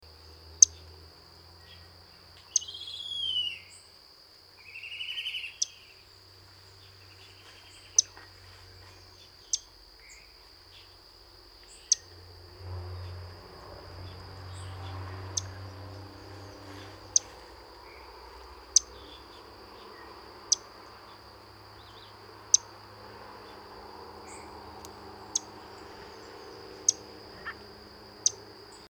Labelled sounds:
Tropical Parula (Setophaga pitiayumi)
- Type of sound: call
- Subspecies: pacifica
- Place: Tandayapa Valley, Pichincha, Ecuador
- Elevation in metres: 1900
- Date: 2010-07-02 14:00